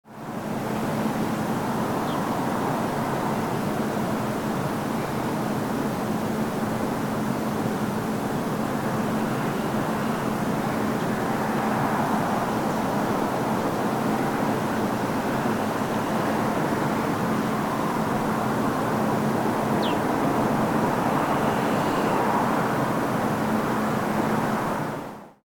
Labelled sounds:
Lapland Longspur (Calcarius lapponicus)
- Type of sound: flight call, nocturnal flight call
- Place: Pihlajamäki, Helsinki, Uusimaa, Finland
- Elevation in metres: 40
- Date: 2018-09-03 01:54